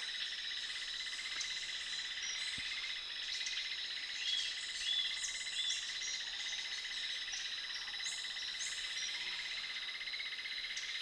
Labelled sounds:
Chestnut-winged Hookbill (Ancistrops strigilatus)